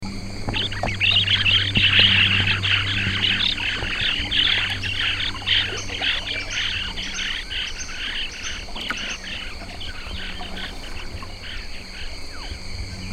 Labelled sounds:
Pectoral Sandpiper (Calidris melanotos)
- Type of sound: flight call
- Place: Acre, Brazil
- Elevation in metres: 140
- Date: 2013-10-11 10:00